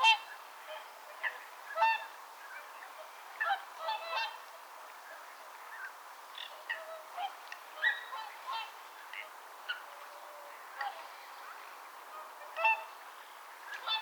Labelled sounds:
Whooper Swan (Cygnus cygnus)